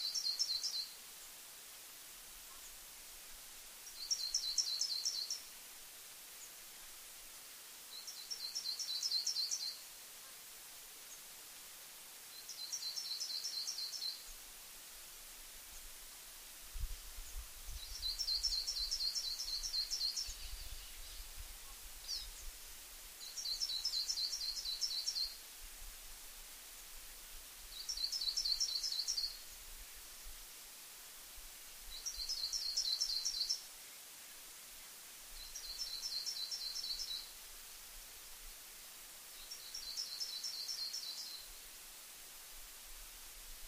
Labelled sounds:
Coal Tit (Periparus ater)